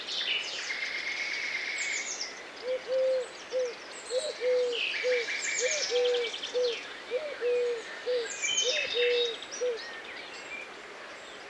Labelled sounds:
Eurasian Collared Dove (Streptopelia decaocto)
- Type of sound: song
- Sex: male
- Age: adult
- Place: Lesvos, Skala Kallonis W of, Potamia Valley, Greece
- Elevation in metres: 30
- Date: 2023-05-04 09:07